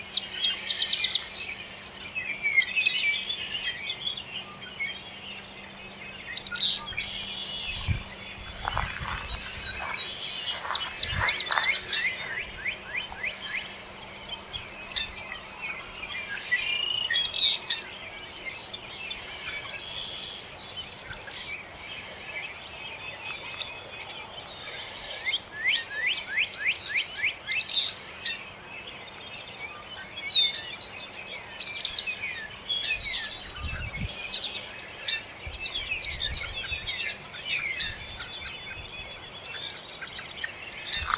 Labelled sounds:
Willow Flycatcher (Empidonax traillii)
- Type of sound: song
- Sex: male
- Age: adult
- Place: Whitewater Township (near Harrison), Hamilton County, Ohio, United States
- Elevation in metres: 160
- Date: 2022-05-11 11:22
- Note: Bird singing from old field dominated by bush honeysuckle adjacent to two small lakes